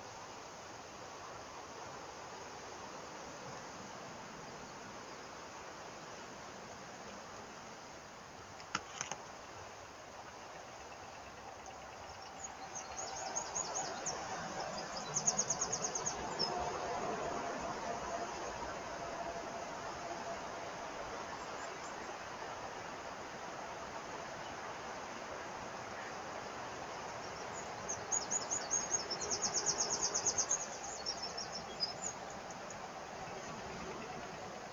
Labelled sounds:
European Robin (Erithacus rubecula)
- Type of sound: song